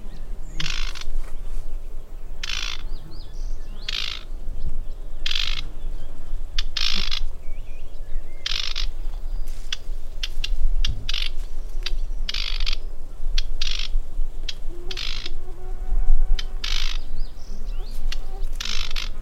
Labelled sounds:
Marsh Warbler (Acrocephalus palustris)